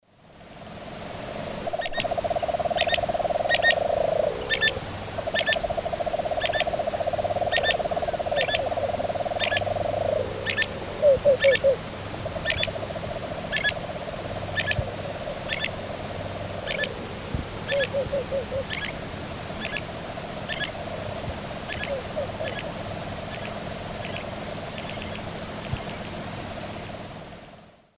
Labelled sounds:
Pied Plover (Hoploxypterus cayanus)
- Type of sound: flight call
- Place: Loreto/Ucayali: Río Ucayali, ca. 60 km N of Pucallpa, Peru
- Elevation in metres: 150